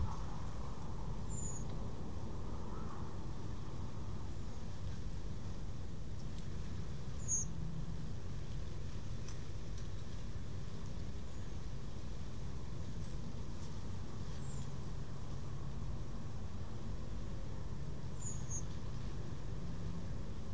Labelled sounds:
Redwing (Turdus iliacus)
- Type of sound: flight call, nocturnal flight call
- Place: Great Britain (near Hunmanby), North Yorkshire, England, United Kingdom
- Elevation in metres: 60
- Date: 2020-10-06 22:44